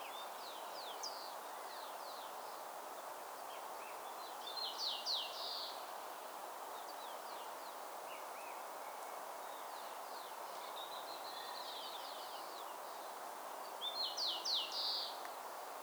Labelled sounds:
Crag Chilia (Ochetorhynchus melanurus)